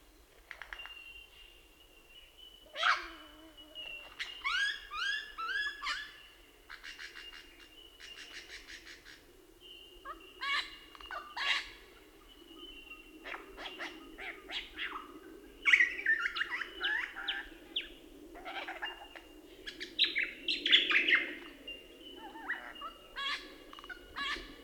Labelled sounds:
Superb Lyrebird (Menura novaehollandiae)
- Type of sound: song